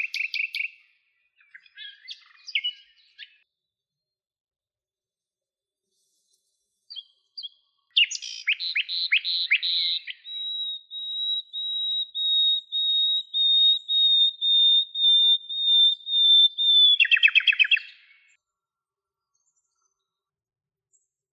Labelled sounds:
Common Nightingale (Luscinia megarhynchos)
- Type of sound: song